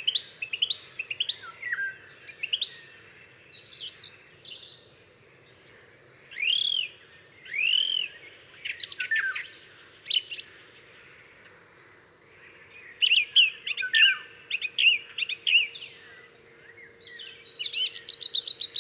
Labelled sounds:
Song Thrush (Turdus philomelos)
- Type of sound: song